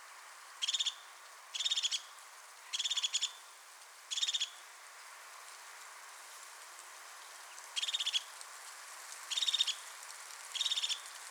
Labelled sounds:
European Crested Tit (Lophophanes cristatus)
- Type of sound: song